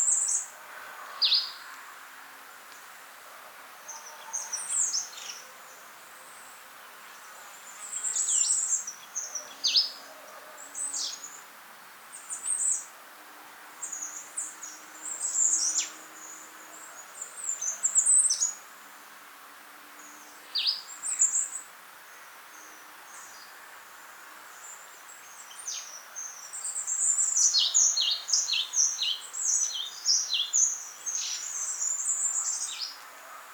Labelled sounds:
Goldcrest (Regulus regulus)
- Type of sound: song